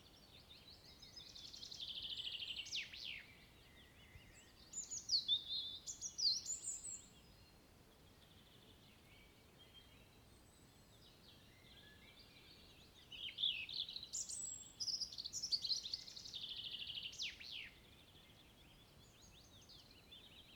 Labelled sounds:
European Robin (Erithacus rubecula)
- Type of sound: song